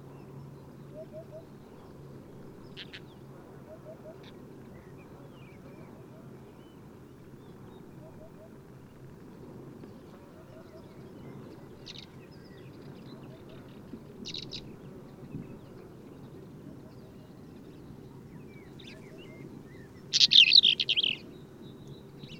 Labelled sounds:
Western Black-eared Wheatear (Oenanthe hispanica)
- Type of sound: song